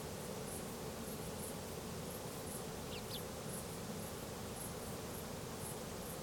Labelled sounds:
Tawny Pipit (Anthus campestris)
- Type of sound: nocturnal flight call
- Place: Rochefort, Namur, Wallonie, Belgium
- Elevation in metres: 240
- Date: 2023-08-20 05:01